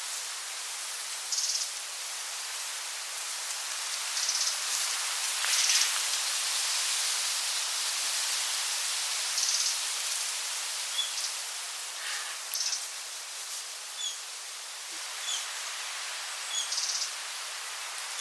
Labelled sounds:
Red-breasted Flycatcher (Ficedula parva)
- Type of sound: call
- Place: Oost-Vlieland, Vlieland, Friesland, Netherlands
- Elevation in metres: 10
- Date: 2016-10-03 11:00